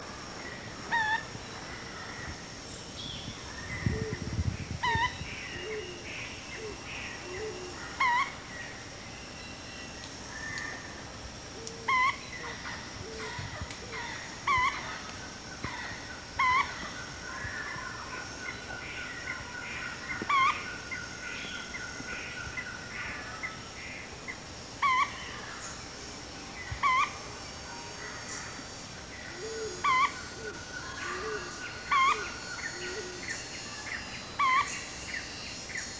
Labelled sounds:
Scaly-breasted Woodpecker (Celeus grammicus)
- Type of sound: call
- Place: Lower Rio Caura area, Bolivar, Venezuela
- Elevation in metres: 50
- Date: 1992-04-16
- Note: ID certainty 100%. (Archiv. tape 2 side A track 31 seq. A)